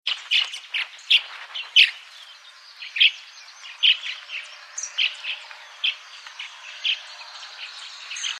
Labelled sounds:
Grey-headed Lovebird (Agapornis canus)
- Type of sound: call
- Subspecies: ablectaneus
- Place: Ifaty (Mossa park), ca 26 km N of Toliara, Toliara Prov., Madagascar
- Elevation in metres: 20
- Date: 2010-11-06 8:08